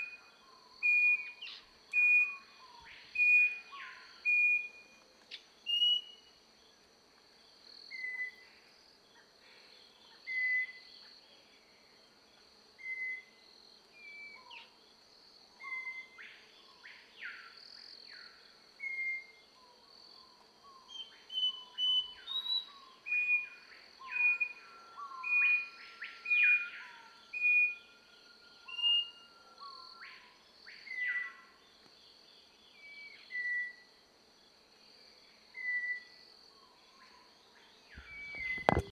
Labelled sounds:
Southern Nightingale-Wren (Microcerculus marginatus)
- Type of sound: song